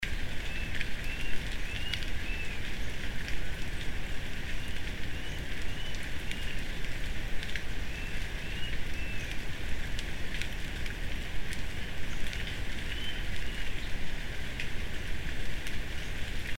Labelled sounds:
Grey-hooded Attila (Attila rufus)
- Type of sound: song
- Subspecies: rufus
- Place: Fazenda Capricornio, Ubatuba, Sao Paulo, Brazil
- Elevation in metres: 80
- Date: 2005-02-16 08:49